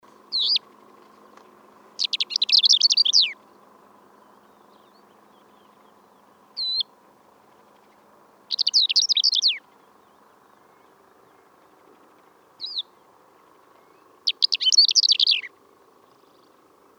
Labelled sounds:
Greater Short-toed Lark (Calandrella brachydactyla)
- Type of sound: song
- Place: Timoneda d'Alfés, Lleida, Catalonia, Spain
- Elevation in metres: 190
- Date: 2012-06-24 06:32
- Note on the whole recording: Bird in circling flight